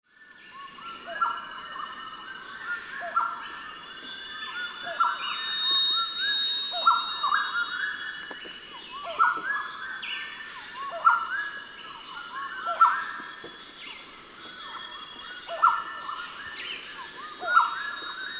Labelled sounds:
New Guinea Friarbird (Philemon novaeguineae)
- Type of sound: call, song
- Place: Waigeo, Raja Ampat Islands, West Papua, Indonesia
- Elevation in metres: 750
- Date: 2014-12-30 06:00